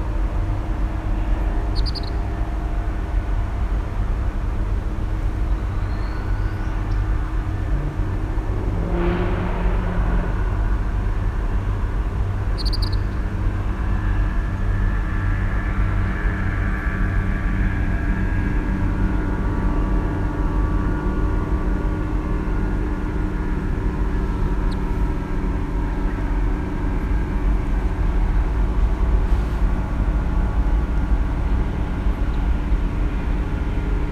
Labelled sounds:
Tropical Kingbird (Tyrannus melancholicus)
- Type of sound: call